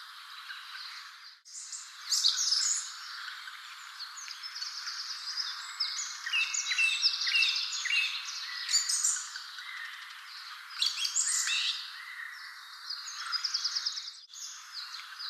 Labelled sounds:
Eurasian Jay (Garrulus glandarius)
- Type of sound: subsong